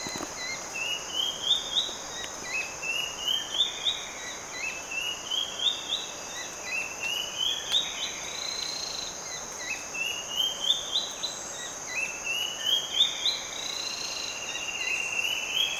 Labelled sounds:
Grey-throated Leaftosser (Sclerurus albigularis)
- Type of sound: song
- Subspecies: albicollis
- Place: Parque Nacional de Pakaás Novos -- Campo Novo de Rondônia, Brazil
- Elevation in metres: 420
- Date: 2023-06-05 09:30